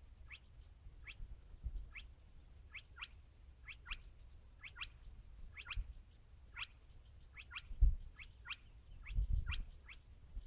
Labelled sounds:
Spotted Crake (Porzana porzana)
- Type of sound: song